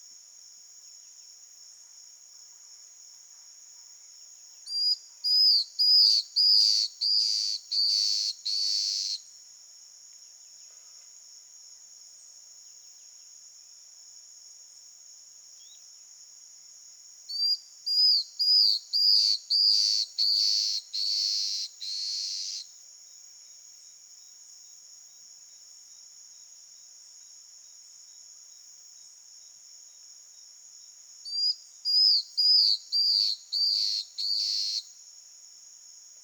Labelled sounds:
Scaled Antbird (Drymophila squamata)
- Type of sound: song